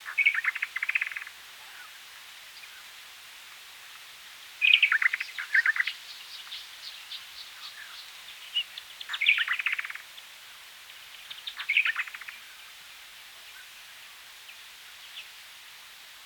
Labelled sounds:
Fuscous Honeyeater (Ptilotula fusca)
- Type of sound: song
- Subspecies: fusca
- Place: Chiltern Road, Ingleside, New South Wales, Australia
- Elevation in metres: 140
- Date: 2017-08-05 09:45
- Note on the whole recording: Bird calling while feeding on Eucalyptus blossom